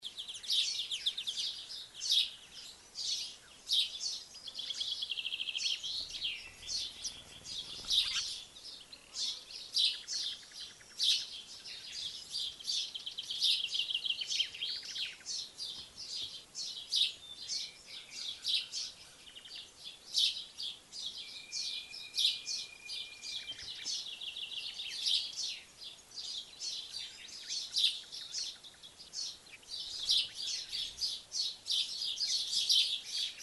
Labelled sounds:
House Sparrow (Passer domesticus)
- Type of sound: alarm call, begging call, call, flight call
- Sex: female, male
- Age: juvenile
- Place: cerca del pantano de la minilla, sevilla, andalucía, Spain
- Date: 2016-06-02
- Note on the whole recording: Parte 29 de 31. Una jornada en una colonia de cría de gorrión común ubicada en el puente que cruza un pequeño arroyo en el campo cerca de una explotación de ganado vacuno. Junto a los gorriones se oyen en segundo plano las especies forestales que comparten este hábitat y también el macho residente de ruiseñor común que vive en la orilla del este arroyo. De vez en cuándo algún depredador hace que todas las aves de la zona prorrumpan en llamadas de alarma. Algún mugido esporádico denota la cercanía de las vacas de esta explotación